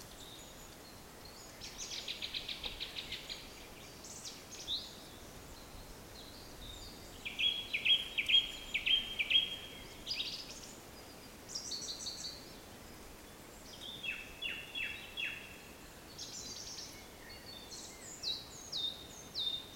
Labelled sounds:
Song Thrush (Turdus philomelos)
- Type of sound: song